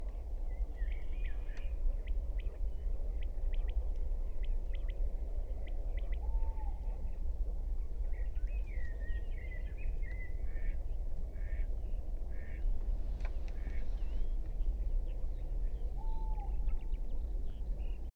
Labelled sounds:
Common Quail (Coturnix coturnix)
- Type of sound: song
- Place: Grystaviken, Enköping, Uppsala län, Sweden
- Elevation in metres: 0
- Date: 2023-05-02 21:21
- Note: SNR 25dB(ISO/ITU)